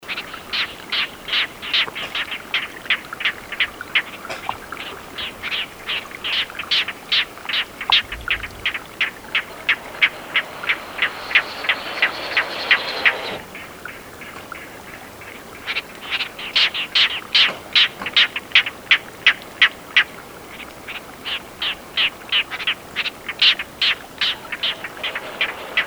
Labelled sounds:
Wood Snipe (Gallinago nemoricola)
- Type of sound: song
- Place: Bei Mu-Ping area, Wolong-Balang Shan highway, Sichuan, China
- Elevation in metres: 3300
- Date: 2013-06-07 06:00